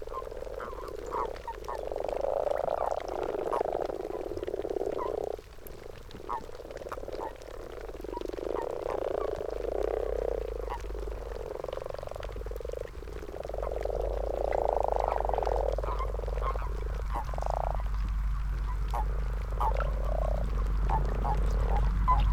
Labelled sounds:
Common Frog (Rana temporaria)
- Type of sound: advertisement call